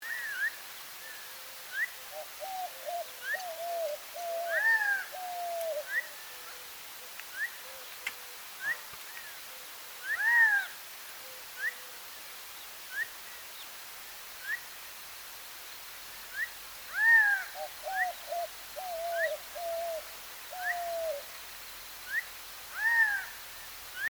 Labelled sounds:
White-winged Dove (Zenaida asiatica)
- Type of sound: song
- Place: Warm Springs Natural Area, Clark County, Nevada, United States
- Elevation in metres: 550
- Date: 2019-04-28 09:00